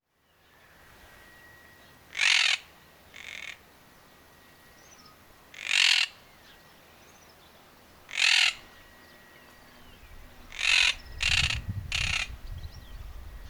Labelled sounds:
Monk Parakeet (Myiopsitta monachus)
- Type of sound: call, flight call
- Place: Marjal dels Moros (Sagunt), Valencia, Comunidad Valenciana, Spain
- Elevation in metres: 0
- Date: 2021-02-17 11:15
- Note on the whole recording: Campo de cultivo de frutales abandonado. Una pareja reclamando desde uno de los árboles